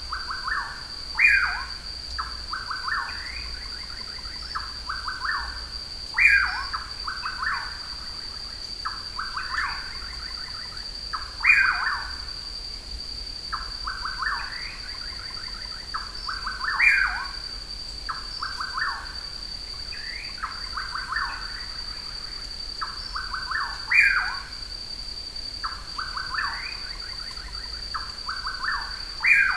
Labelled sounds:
Pauraque (Nyctidromus albicollis)
- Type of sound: song